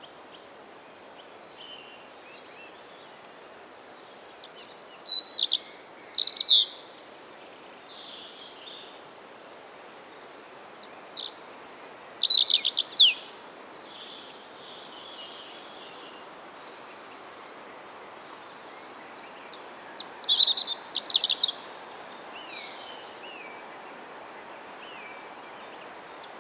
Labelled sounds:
European Robin (Erithacus rubecula)
- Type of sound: song